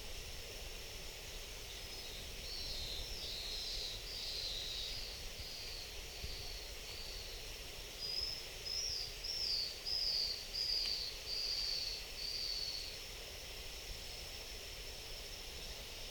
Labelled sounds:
Scaled Antbird (Drymophila squamata)
- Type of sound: Song